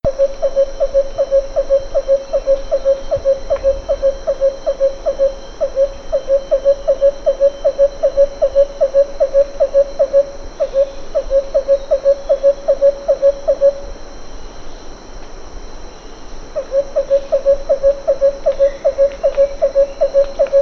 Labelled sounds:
Golden-whiskered Barbet (Psilopogon chrysopogon)
- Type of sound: song
- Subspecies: chrysopsis
- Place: Sarawak; Sri Aman Division, Batang Ai National Park, Lubang Baya field station, Malaysia
- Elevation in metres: 150
- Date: 2017-09-28 08:53
- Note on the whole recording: in canopy of fruiting tree (Ficus sp.) Field Number: SWK2017 JRS 21